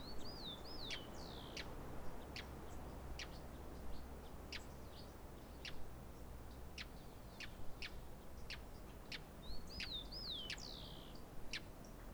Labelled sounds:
Citron-headed Yellow Finch (Sicalis luteocephala)
- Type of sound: call